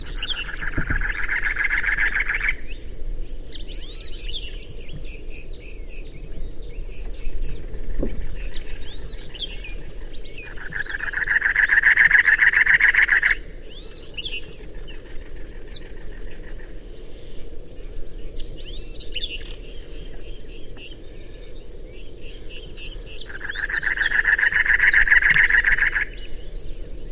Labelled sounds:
Cactus Wren (Campylorhynchus brunneicapillus)
- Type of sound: song
- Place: General Bravo, Nuevo León, Mexico
- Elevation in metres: 260
- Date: 2017-07-16 08:00